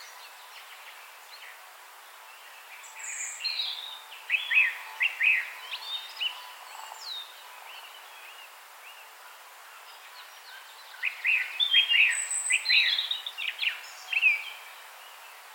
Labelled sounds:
Song Thrush (Turdus philomelos)
- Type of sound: song